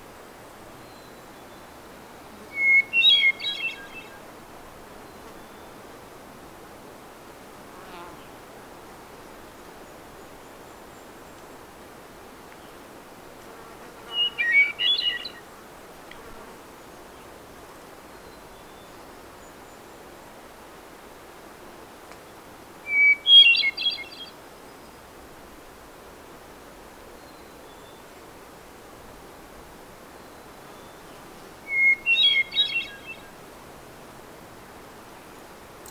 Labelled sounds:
Hermit Thrush (Catharus guttatus)
- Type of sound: song